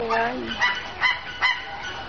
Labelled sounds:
Steller's Sea Eagle (Haliaeetus pelagicus)
- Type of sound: call
- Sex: female
- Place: Prague, Hlavní město Praha, Hlavní město Praha, Czech Republic
- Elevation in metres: 220
- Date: 2014-02-16 14:00
- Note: This ID of this recording has not yet been independently confirmed Female calling while sitting on nest in Prague ZOO